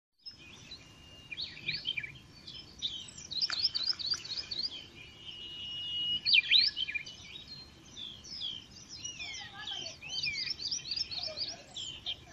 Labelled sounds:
Buff-throated Warbler (Phylloscopus subaffinis)
- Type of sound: song
- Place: Chengdu Shi, Sichuan Sheng, China
- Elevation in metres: 700
- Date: 2019-04-07 08:30